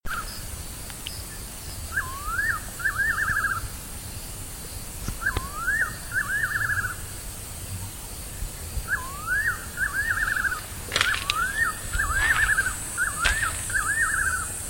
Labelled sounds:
Fiery-necked Nightjar (Caprimulgus pectoralis)
- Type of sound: call
- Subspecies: shelleyi
- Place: Kasane, Chobe, North West, Botswana
- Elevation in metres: 950
- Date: 2009-10-25 20:00